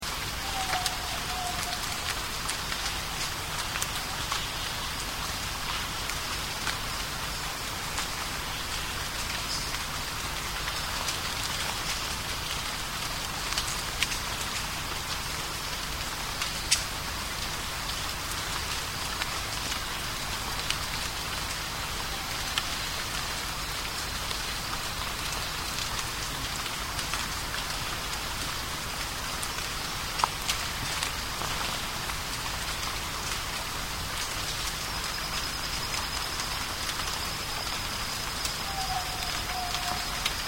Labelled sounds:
Yellow-legged Tinamou (Crypturellus noctivagus)
- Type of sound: song
- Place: Carlos Botelho State Park, Sao Paulo state, Brazil
- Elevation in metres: 70
- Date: 2005-12-07 17:40
- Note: in drizzle